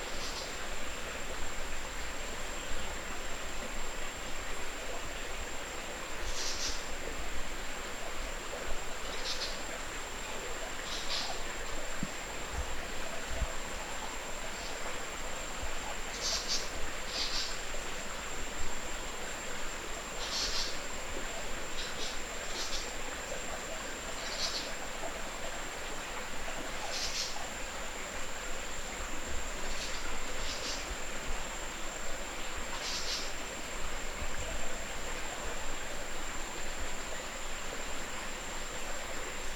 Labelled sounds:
Rarotonga Monarch (Pomarea dimidiata)